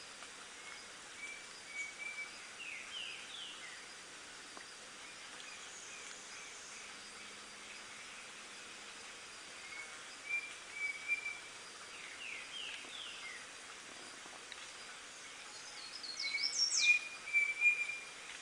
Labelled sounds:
Pavonine Cuckoo (Dromococcyx pavoninus)
- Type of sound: song
- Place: Itá, Santa Catarina, Brazil
- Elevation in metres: 500
- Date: 2012-10-02 16:50